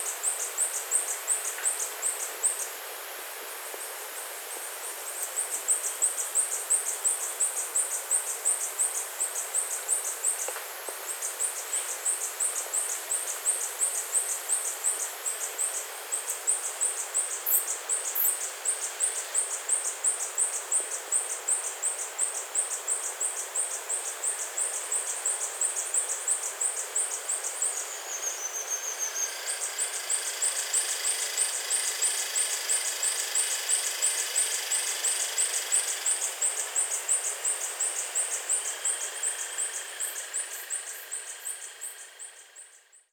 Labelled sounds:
Violet-headed Hummingbird (Klais guimeti)
- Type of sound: song